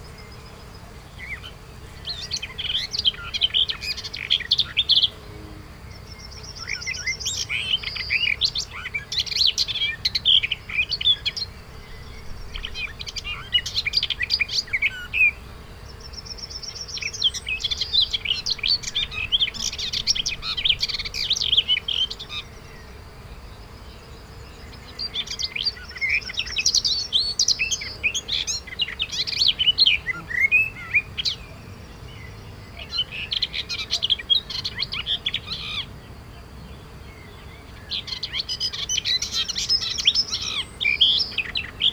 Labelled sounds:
Garden Warbler (Sylvia borin)